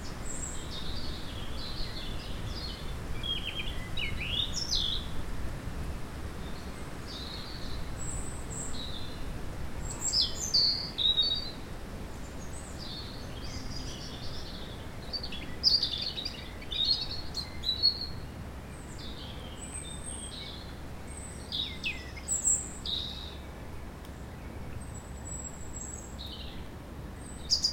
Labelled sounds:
European Robin (Erithacus rubecula)
- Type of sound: song